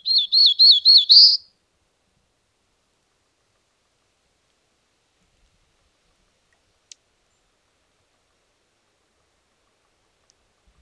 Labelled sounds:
Black-throated Blue Warbler (Setophaga caerulescens)
- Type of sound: song